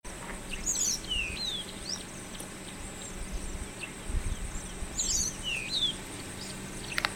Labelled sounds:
Northern Black Flycatcher (Melaenornis edolioides)
- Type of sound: song
- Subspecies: edolioides
- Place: Mole National Park, Ghana
- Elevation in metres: 150
- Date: 2021-11-01 06:00